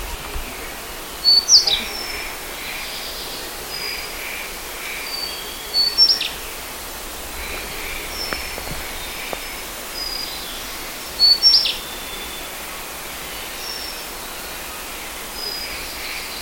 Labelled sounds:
Slaty-blue Flycatcher (Ficedula tricolor)
- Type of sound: call
- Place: Foping Nature Reserve, Qinling Mountains, Shaanxi, China
- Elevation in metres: 1600
- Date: 2015-05-27 16:00